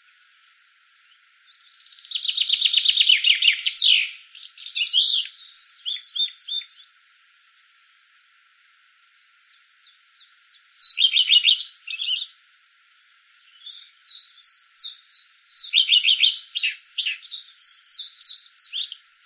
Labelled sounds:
Common Redstart (Phoenicurus phoenicurus)